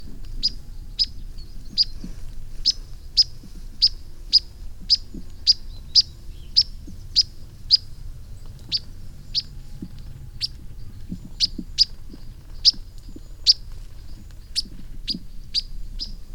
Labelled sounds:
European Pied Flycatcher (Ficedula hypoleuca)
- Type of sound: call
- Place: Ordizan, Hautes-Pyrénées, Languedoc-Roussillon Midi-Pyrénées, France
- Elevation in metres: 500
- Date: 2016-08-21 09:00
- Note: Recorded with Tascam DR05 and amplified parabole Wildtronics, mono model - Normalized with Audacity - 65 - ORDIZAN, Martimèse - 21/08/2016 8h56 AM